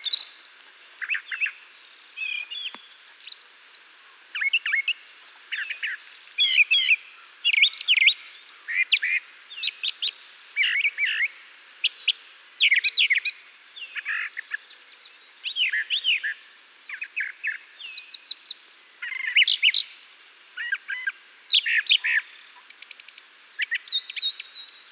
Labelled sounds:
Brown Thrasher (Toxostoma rufum)
- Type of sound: song